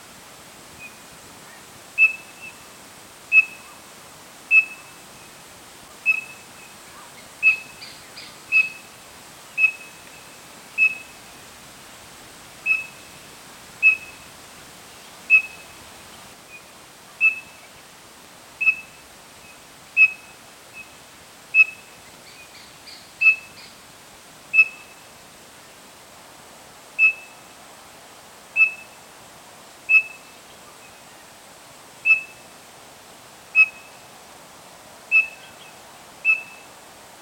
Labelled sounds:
Giant Nuthatch (Sitta magna)